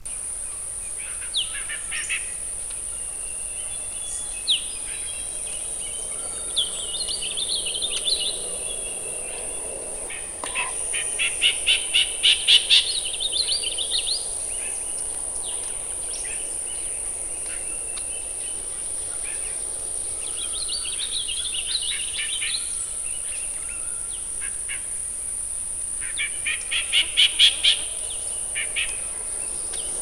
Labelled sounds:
Spotted Wren (Campylorhynchus gularis)
- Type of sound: song?
- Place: El Naranjo area, San Luis Potosí, Mexico
- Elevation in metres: 200
- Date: 2000-06-06 11:00
- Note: ID certainty 100%. (Archiv. tape 104 side B track 22 seq. A)